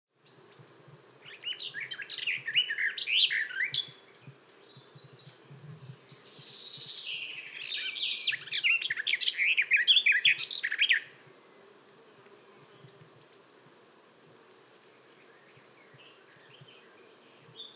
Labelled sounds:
Garden Warbler (Sylvia borin)
- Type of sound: song
- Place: Portlick, Co. Westmeath, Ireland
- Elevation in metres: 40
- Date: 2022-06-20 14:00